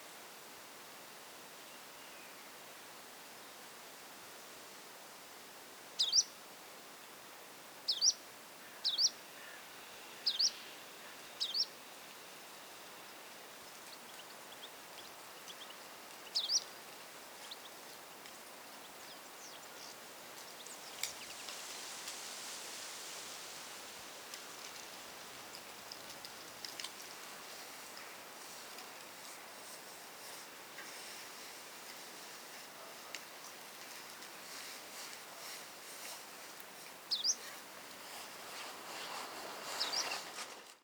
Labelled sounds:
Hume's Leaf Warbler (Phylloscopus humei)
- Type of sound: call